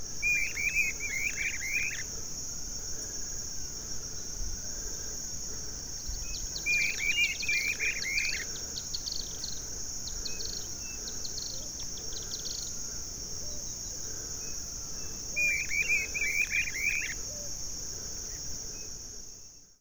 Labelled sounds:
Streamer-tailed Tyrant (Gubernetes yetapa)
- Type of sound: duet
- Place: Puerto Olivares, Arroyos Y Esteros, Cordillera, Paraguay
- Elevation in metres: 70
- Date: 2023-07-23 16:30